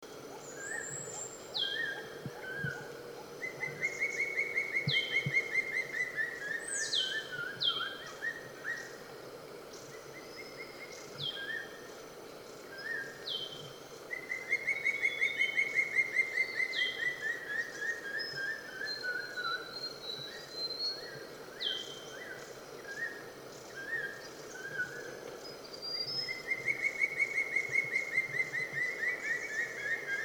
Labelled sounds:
Chestnut-hooded Laughingthrush (Pterorhinus treacheri)
- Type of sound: song
- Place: Rafflesia Information Centre, Crocker Range, Sabah, Borneo, Malaysia
- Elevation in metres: 1400
- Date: 2014-09-13 10:00